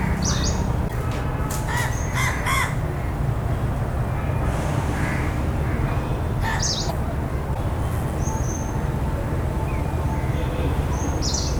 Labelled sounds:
Green Warbler (Phylloscopus nitidus)
- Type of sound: call